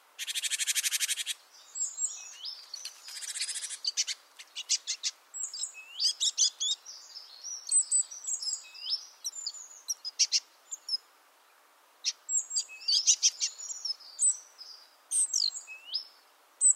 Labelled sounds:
Great Tit (Parus major)
- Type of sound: call